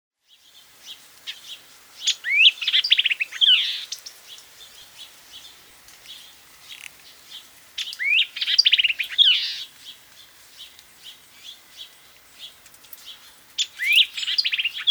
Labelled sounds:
White-eyed Vireo (Vireo griseus)
- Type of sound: song
- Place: El Camino Memorial - Sorrento Valley (near San Diego), San Diego County, California, United States
- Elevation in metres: 50
- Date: 2020-08-15 09:58